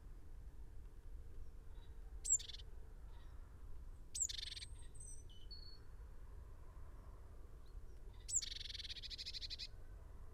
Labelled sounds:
Eurasian Blue Tit (Cyanistes caeruleus)
- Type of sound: call